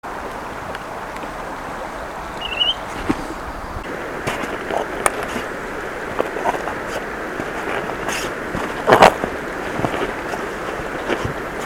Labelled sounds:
Grey-tailed Tattler (Tringa brevipes)
- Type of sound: call
- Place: Momskiy Natsional'nyy Ulus, Sakha Republic, Russian Federation
- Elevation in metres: 750
- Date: 2021-06-23 06:00